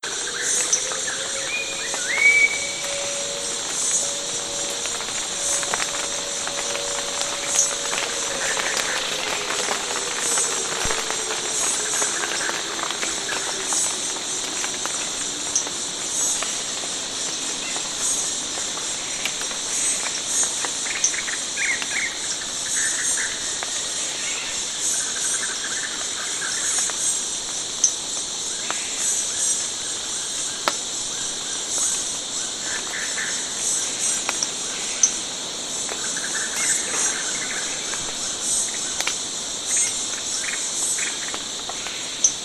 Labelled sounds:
Tanzanian Illadopsis (Illadopsis distans)
- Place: Amani, Muheza, Tanga Region, Tanzania
- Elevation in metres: 900
- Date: 2022-05-17 07:13
- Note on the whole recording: Drizzling